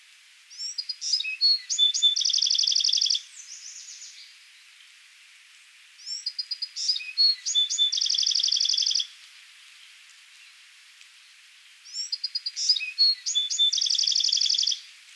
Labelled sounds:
Bewick's Wren (Thryomanes bewickii)
- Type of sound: song
- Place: Pueblo, Pueblo County, Colorado, United States
- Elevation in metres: 1400
- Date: 2015-05-09 11:36
- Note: A Bewick's Wren singing along the Arkansas River (hence, a bit of background noise) where it flows through Rock Canyon